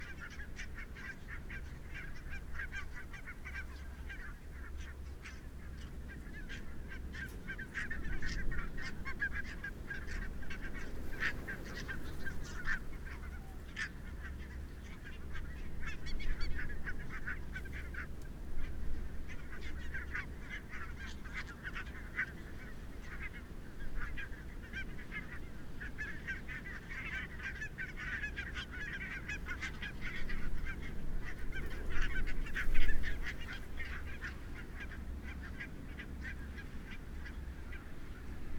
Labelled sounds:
Barnacle Goose (Branta leucopsis)
- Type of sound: call, flight call
- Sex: female, male
- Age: adult
- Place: Ruthwell, Dumfries and Galloway, Scotland, United Kingdom
- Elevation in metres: 10
- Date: 2022-01-28 16:23
- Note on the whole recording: Barnacle geese call ... dpa 4060s in parabolic to MixPre3 ... unedited ... background noise ... lift off at 01:15